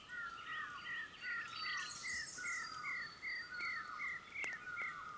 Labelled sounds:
Large Hawk-Cuckoo (Hierococcyx sparverioides)
- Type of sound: call
- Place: Fakim village, Kiphire, Nagaland, India
- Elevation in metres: 1800
- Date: 2016-05-03 07:10